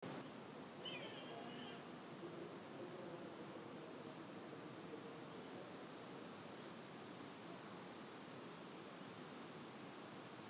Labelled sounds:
Common Buzzard (Buteo buteo)
- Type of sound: begging call
- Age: juvenile
- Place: Augsburg, Siebentischwald, east of past Behringer Hof, Germany
- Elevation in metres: 500
- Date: 2017-07-23 13:30